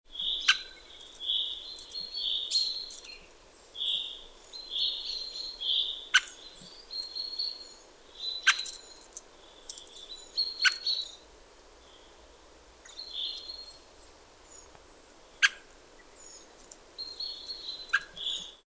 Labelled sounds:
White-backed Woodpecker (Dendrocopos leucotos)
- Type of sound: call
- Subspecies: leucotos
- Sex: male
- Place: Gmina Stary Brus (near Kołacze), włodawski, lubelskie, Poland
- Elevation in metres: 160
- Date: 2015-04-06 14:00